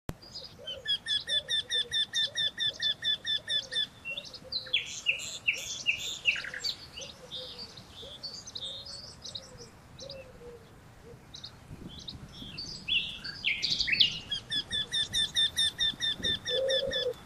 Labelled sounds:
Eurasian Wryneck (Jynx torquilla)
- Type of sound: song
- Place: Dahme-Spreewald (near Heidesee), Brandenburg, Germany
- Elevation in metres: 40
- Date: 2016-04-25 08:20